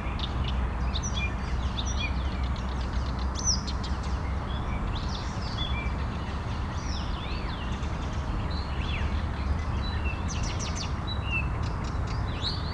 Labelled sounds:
Blyth's Reed Warbler (Acrocephalus dumetorum)
- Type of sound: song